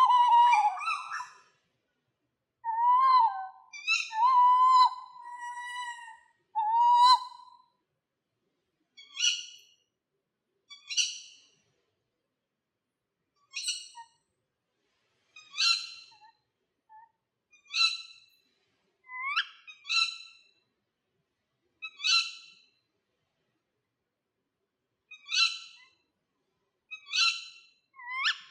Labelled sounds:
Tawny Owl (Strix aluco)